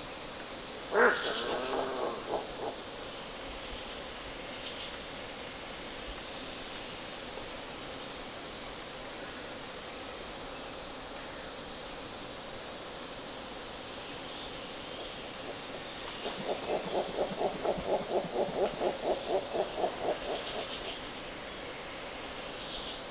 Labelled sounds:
Palm-nut Vulture (Gypohierax angolensis)
- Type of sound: call